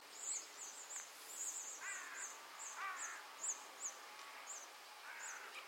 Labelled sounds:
Hawfinch (Coccothraustes coccothraustes)
- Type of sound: flight call
- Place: Underhill Farm, Peak National Park, Staffordshire, England, United Kingdom
- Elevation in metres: 340
- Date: 2017-10-31 10:00
- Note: flushed, seen disappearing only